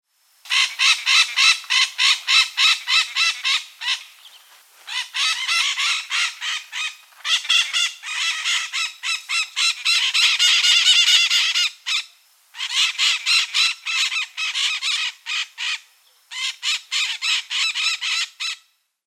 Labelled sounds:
White-eyed Parakeet (Psittacara leucophthalmus)
- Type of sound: call
- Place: Acambuco, Tartagal, Salta, Argentina
- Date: 2005-03-26